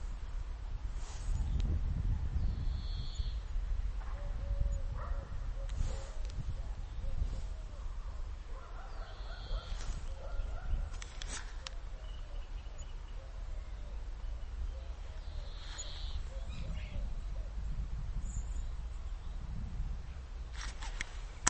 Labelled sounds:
European Greenfinch (Chloris chloris)
- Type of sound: song
- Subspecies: chloris
- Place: Gmina Kęty (near Kęty), Powiat oświęcimski, Małopolskie, Poland
- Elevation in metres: 280
- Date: 2021-03-24 13:44